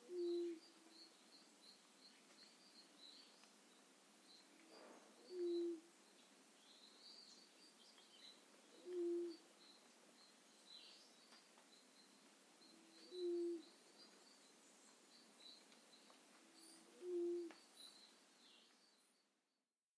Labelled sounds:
White-throated Quail-Dove (Zentrygon frenata)
- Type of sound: song